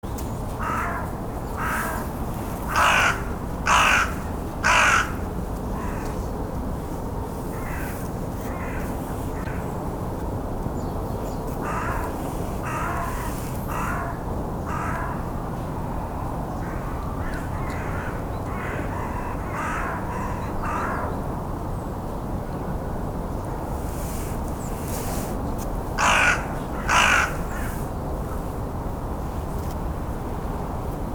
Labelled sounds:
Hooded Crow (Corvus cornix)
- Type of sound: call, song
- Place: Cheboksary, gorod Cheboksary, Chuvashia, Russian Federation
- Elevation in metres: 150
- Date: 2014-03-04 14:00